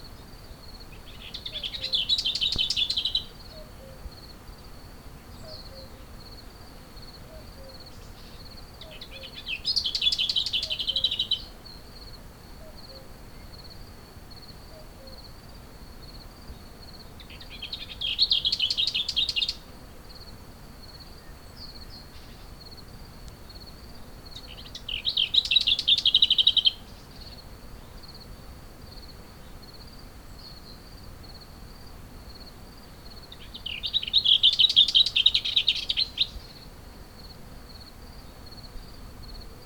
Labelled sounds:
Lesser Whitethroat (Curruca curruca)
- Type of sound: song